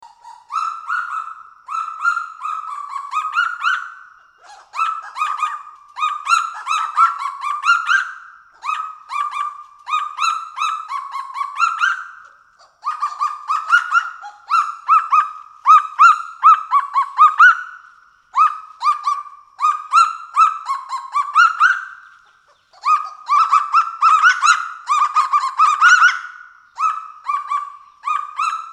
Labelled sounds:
Kagu (Rhynochetos jubatus)
- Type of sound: song
- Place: Parc les Grandes Fougeres, France
- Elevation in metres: 440
- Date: 2015-12-18 05:50
- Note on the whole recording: natural vocalization; song from the same bird as in XC311981, with the first part missing